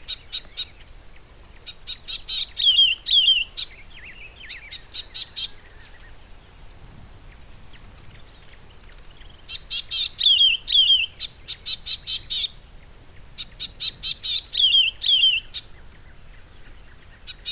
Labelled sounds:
Grey-eyed Greenlet (Hylophilus amaurocephalus)